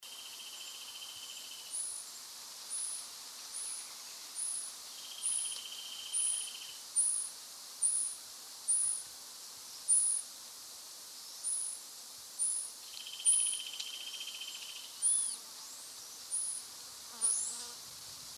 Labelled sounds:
Blue-chinned Sapphire (Chlorestes notata)
- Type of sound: song
- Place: Serra do Quengo, Usina Frei Caneca, Jaqueira, Pernambuco, Brazil
- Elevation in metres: 710
- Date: 2003-09-29 15:30
- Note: DCB 456-26